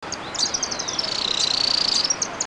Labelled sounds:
Cream-winged Cinclodes (Cinclodes albiventris)
- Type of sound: song
- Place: Tambomachay - near Cusco city, Peru
- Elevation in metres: 3725
- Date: 2008-01-24 09:00